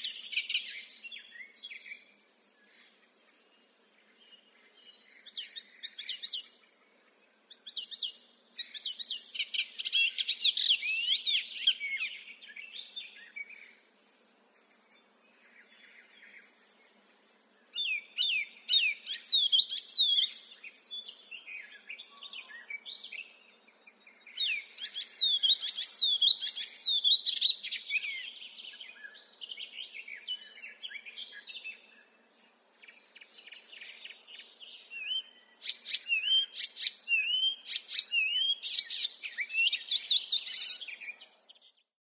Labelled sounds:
Icterine Warbler (Hippolais icterina)
- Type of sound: song